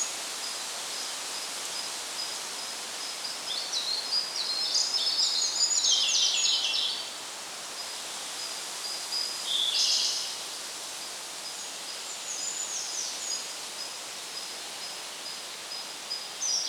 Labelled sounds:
Common Chiffchaff (Phylloscopus collybita)
- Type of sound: song